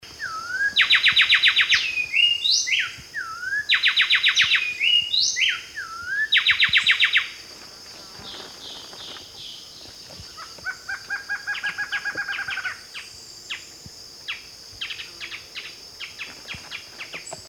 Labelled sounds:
Coraya Wren (Pheugopedius coraya)
- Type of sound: call, song
- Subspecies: griseipectus
- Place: Napo: Napo Galeras, Ecuador
- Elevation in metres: 1175
- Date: 2005-04-03 07:15